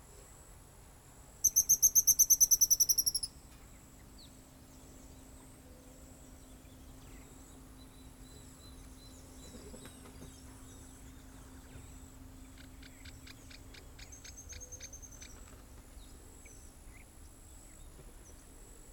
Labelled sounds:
White-bellied Piculet (Picumnus spilogaster)
- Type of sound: song